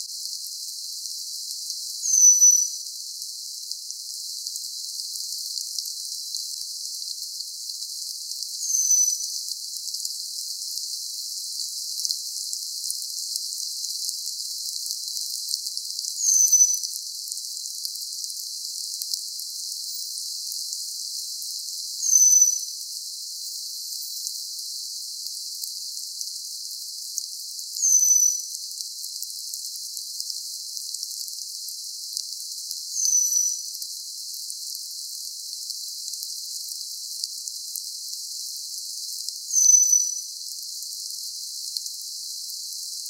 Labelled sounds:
Blue Whistling Thrush (Myophonus caeruleus)
- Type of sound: call